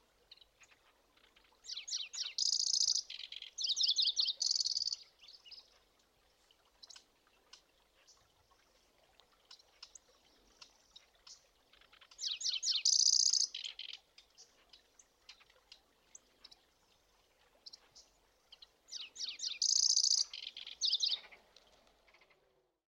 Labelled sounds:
Pallas's Grasshopper Warbler (Helopsaltes certhiola)
- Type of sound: subsong